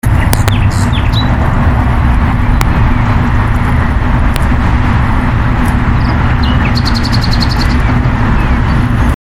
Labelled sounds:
Common Nightingale (Luscinia megarhynchos)
- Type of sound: song
- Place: London Borough of Hackney (near London), Greater London, England, United Kingdom
- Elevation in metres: 10
- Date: 2008-04-20 05:00